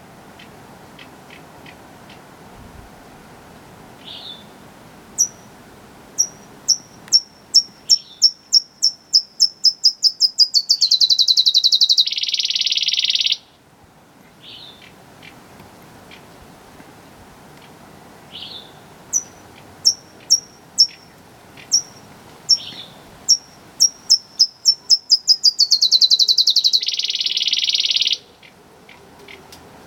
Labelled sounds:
Knysna Warbler (Bradypterus sylvaticus)